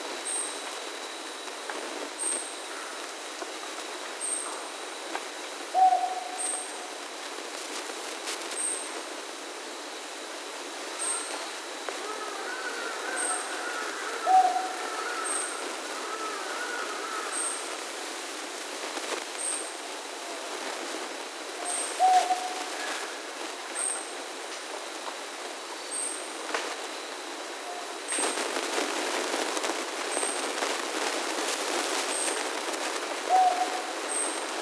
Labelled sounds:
Pemba Scops Owl (Otus pembaensis)
- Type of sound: song